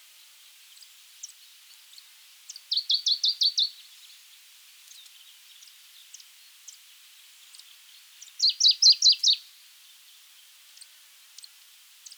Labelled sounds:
Dusky Warbler (Phylloscopus fuscatus)
- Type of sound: song